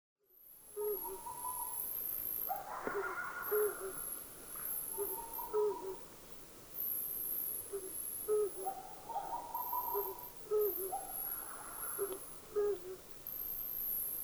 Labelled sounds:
Flammulated Owl (Psiloscops flammeolus)
- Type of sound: song
- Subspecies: flammeolus
- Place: NFD Rd 1500, Yakima Co., Washington, United States
- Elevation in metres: 1140
- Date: 2010-08-17 24:10
- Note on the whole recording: Louder calls toward end